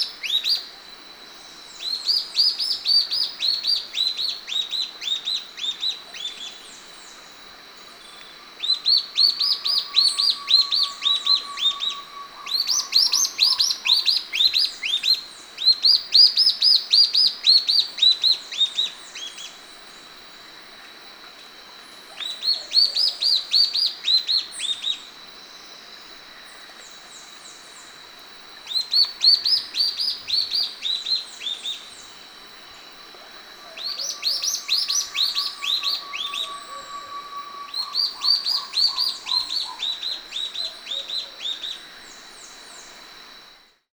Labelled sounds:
Spot-backed Antbird (Hylophylax naevius)